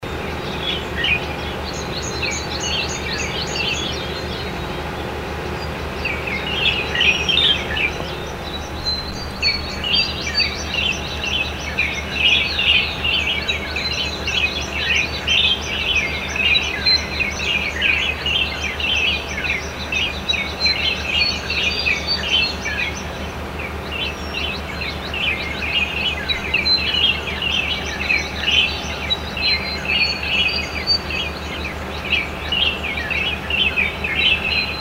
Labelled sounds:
Light-vented Bulbul (Pycnonotus sinensis)
- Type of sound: call
- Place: Titop Island, Cat Hai District, Hai Phong, Vietnam
- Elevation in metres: 10
- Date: 2013-04-28 06:00
- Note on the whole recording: Several seen from the boat along the limestone karsts. Recorded from the boat